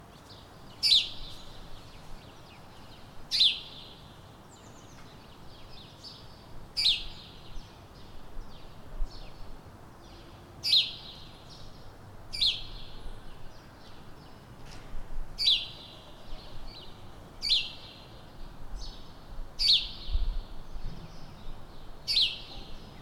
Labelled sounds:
House Sparrow (Passer domesticus)
- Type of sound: call
- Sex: male
- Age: adult
- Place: Kreisfreie Stadt Berlin (near Berlin), Berlin, Germany
- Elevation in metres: 50
- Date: 2023-01-04 09:00
- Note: Bird is calling from the top of some shrubs in an urban backyard